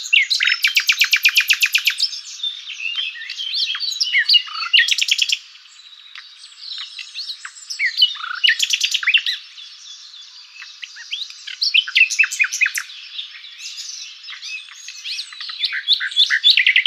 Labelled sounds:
Common Nightingale (Luscinia megarhynchos)
- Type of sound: song